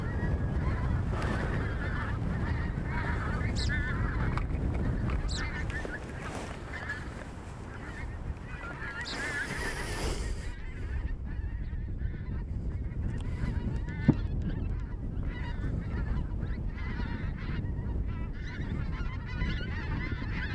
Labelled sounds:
Richard's Pipit (Anthus richardi)
- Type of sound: flight call
- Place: Sidestrand, Norfolk, England, United Kingdom
- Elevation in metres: 40
- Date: 2021-10-08 08:30